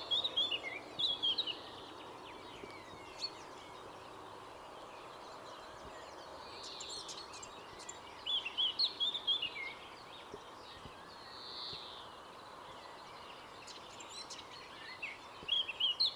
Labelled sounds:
Eurasian Blackcap (Sylvia atricapilla)
- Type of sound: song